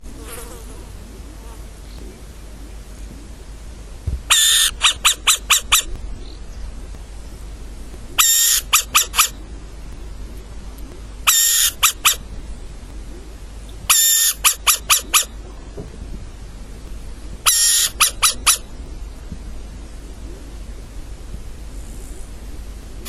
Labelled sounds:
Burrowing Owl (Athene cunicularia)
- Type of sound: song
- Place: Arroyo Mataojo -Salto, Uruguay
- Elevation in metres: 140
- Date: 2012-12-13 10:00